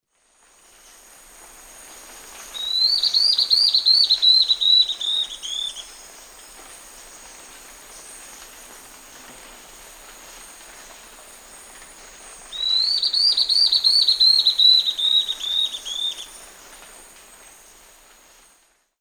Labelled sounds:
Spotted Antbird (Hylophylax naevioides)
- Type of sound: song
- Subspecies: naevioides
- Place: Esmeraldas: Playa de Oro, foothill zone ca. 7 km E of village, Río Santiago, Ecuador
- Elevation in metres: 130